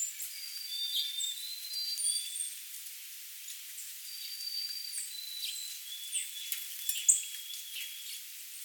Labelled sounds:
White-throated Sparrow (Zonotrichia albicollis)
- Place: Hendrix Habitat - Fairview, Williamson County, Tennessee, United States
- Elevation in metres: 260
- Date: 2021-01-21 08:00